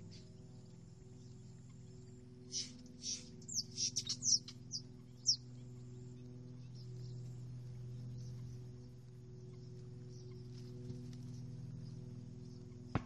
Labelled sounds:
Black-headed Weaver (Ploceus melanocephalus)